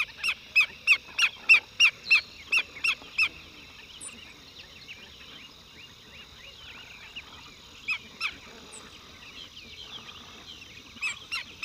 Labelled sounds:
Greater Yellowlegs (Tringa melanoleuca)